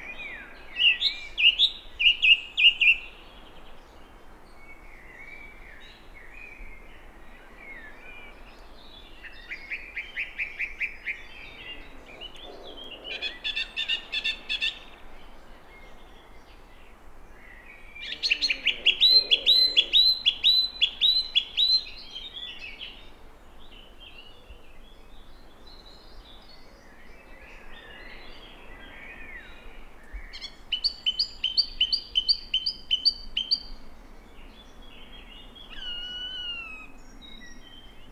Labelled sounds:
Song Thrush (Turdus philomelos)
- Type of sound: song